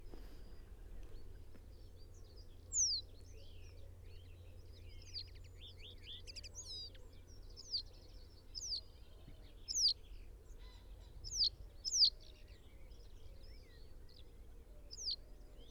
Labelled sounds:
Common Reed Bunting (Emberiza schoeniclus)
- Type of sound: call
- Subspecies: schoeniclus
- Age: adult
- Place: Ryedale District (near Helperthorpe), North Yorkshire, England, United Kingdom
- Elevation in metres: 80
- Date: 2020-04-04 07:30
- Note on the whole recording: Reed bunting call ... dpa 4060s in parabolic to MixPre3 ... not filtered ... background noise